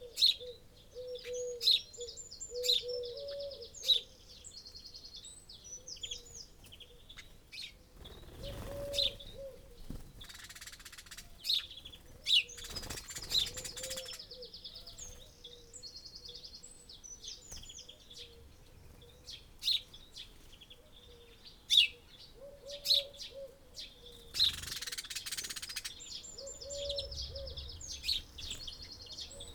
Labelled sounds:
House Sparrow (Passer domesticus)
- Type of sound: call
- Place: Ryedale District (near Helperthorpe), North Yorkshire, England, United Kingdom
- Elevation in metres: 80
- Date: 2013-07-23 06:16
- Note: House sparrow call ... not filtered ... parabolic